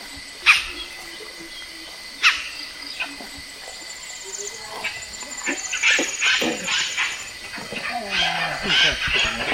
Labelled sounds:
Oriental Dollarbird (Eurystomus orientalis)
- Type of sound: call
- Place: Sabang, Palawan, Philippines
- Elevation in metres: 110
- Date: 2015-01-30 10:00